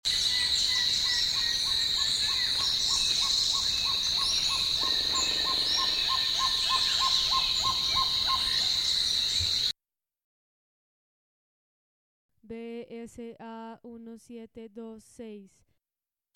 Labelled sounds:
Green-backed Trogon (Trogon viridis)
- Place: PNN Chiribiquete, mesay Alto, Colombia
- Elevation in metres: 350
- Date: 2000-01-01